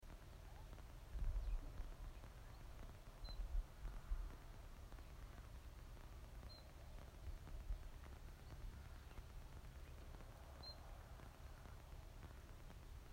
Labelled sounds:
Common Chiffchaff (Phylloscopus collybita)
- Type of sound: call
- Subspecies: tristis
- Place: Baile na Cille, Cataibh, Na Gaidhealtachd, Scotland, United Kingdom
- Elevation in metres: 30
- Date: 2019-11-25 09:00